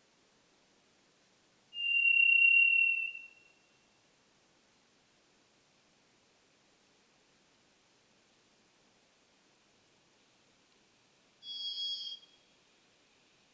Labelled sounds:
Varied Thrush (Ixoreus naevius)
- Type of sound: song